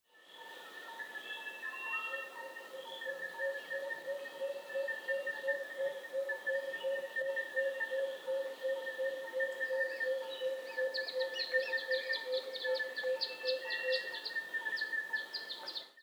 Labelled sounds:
Hairy-breasted Barbet (Tricholaema hirsuta)
- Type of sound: song
- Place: Kanyanchu, Kibale Forest, Uganda
- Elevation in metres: 1400
- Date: 2015-03-05 06:18